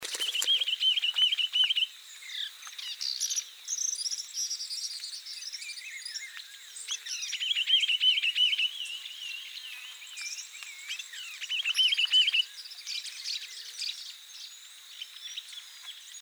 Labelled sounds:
Ashy-headed Greenlet (Hylophilus pectoralis)
- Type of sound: song
- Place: Quebrada Upaquihua, San Martin dept., Peru
- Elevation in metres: 420
- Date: 2013-06-18 08:00